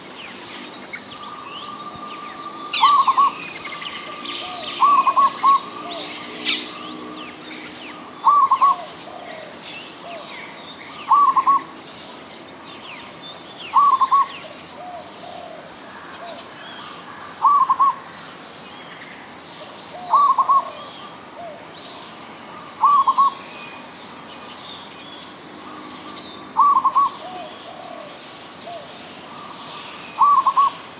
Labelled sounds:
Zebra Dove (Geopelia striata)
- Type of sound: song
- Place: Kota Kinabalu District (near Kota Kinabalu), Bahagian Pantai Barat, Sabah, Malaysia
- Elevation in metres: 10
- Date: 2022-08-04 08:30